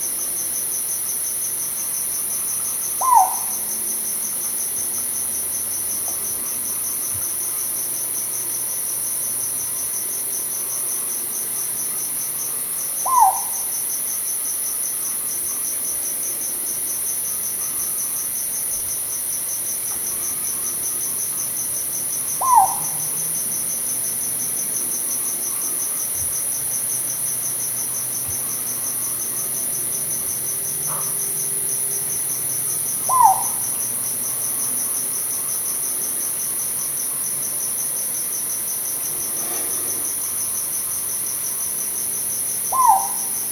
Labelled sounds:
Collared Scops Owl (Otus lettia)
- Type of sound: call